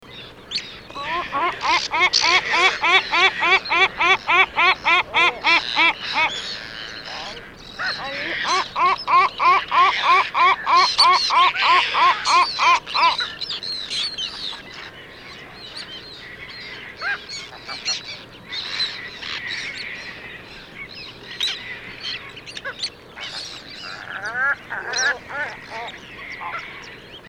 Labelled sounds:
Yellow-footed Gull (Larus livens)
- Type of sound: call
- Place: Obsidian Butte, Salton Sea, Imperial Co., California, United States
- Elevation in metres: -70
- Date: 2014-08-30 18:20
- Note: natural vocalization; 'long calls' from a single adult bird not far offshore, and then a few weird calls (aborted long calls) from the same individual